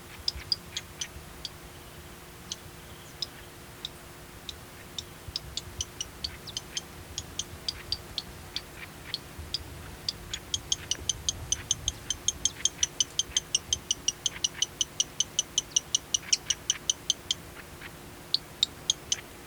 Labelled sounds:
Streak-fronted Thornbird (Phacellodomus striaticeps)